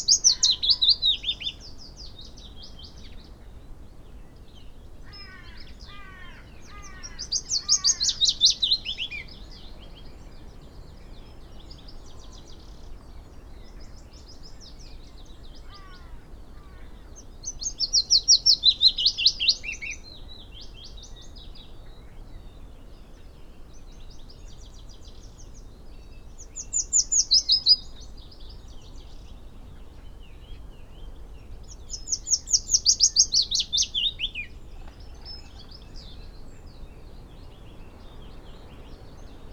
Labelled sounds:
Willow Warbler (Phylloscopus trochilus)
- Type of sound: song